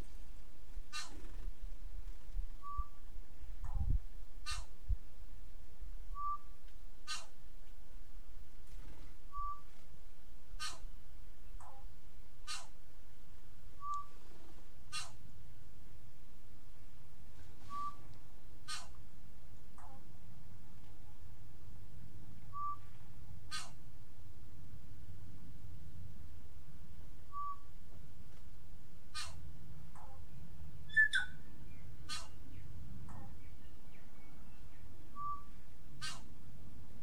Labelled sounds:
New Zealand Bellbird (Anthornis melanura)
- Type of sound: song